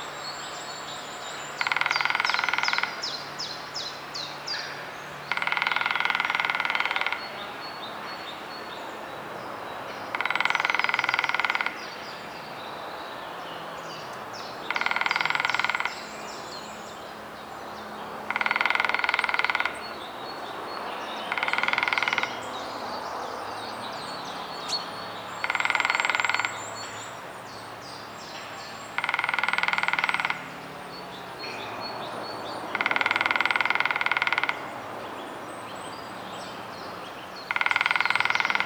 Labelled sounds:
Lesser Spotted Woodpecker (Dryobates minor)